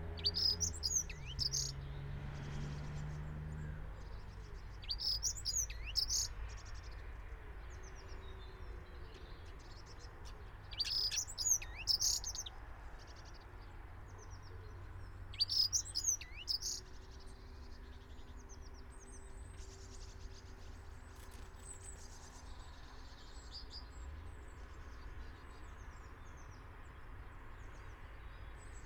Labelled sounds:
Dunnock (Prunella modularis)
- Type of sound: song